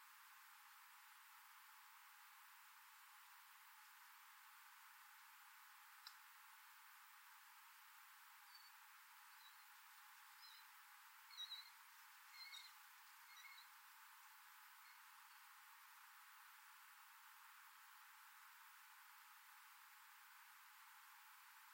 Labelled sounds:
Tawny Owl (Strix aluco)
- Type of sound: call
- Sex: female
- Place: Bobingen / Schwettinger -in Bayern, Germany
- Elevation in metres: 516
- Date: 2019-09-23